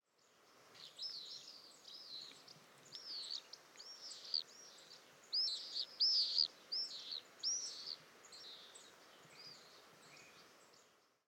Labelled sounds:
Pallid Swift (Apus pallidus)
- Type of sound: call
- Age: adult
- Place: Baix Camp (near Calafat), Tarragona, Catalunya, Spain
- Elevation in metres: 20
- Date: 2021-05-01 19:00